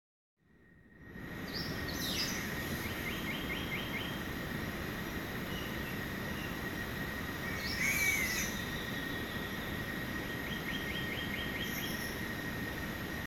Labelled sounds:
White-throated Treecreeper (Cormobates leucophaea)
- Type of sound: call
- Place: Malanda, Queensland, Australia
- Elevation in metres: 750
- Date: 2016-01-26 06:00